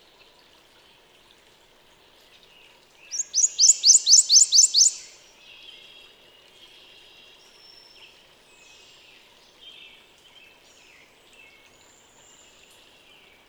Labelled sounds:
Prothonotary Warbler (Protonotaria citrea)